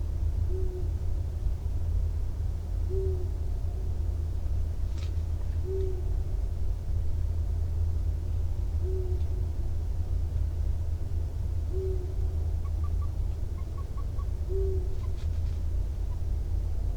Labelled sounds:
Long-eared Owl (Asio otus)
- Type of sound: song